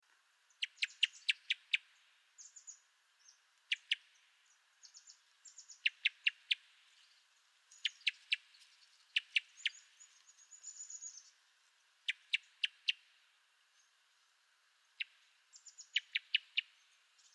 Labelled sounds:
Hermit Thrush (Catharus guttatus)
- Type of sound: call
- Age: adult
- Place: Cave Creek Canyon, Main Fork, Chiricahua Mountains, Cochise County, Arizona, United States
- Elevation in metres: 1500
- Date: 2022-11-06 11:14
- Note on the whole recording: agitated by owl whistles, calling excitedly in fruiting madrone where it has been feeding; looks like a large, pale population, sequoiensis as a guess, but that would be rare in a winter context, so further doubt beyond the general difficulty; loudest after 0:54